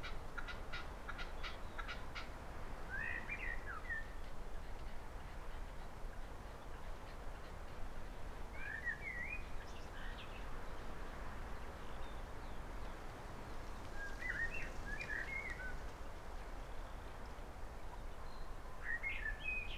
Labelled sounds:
Common Blackbird (Turdus merula)
- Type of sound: song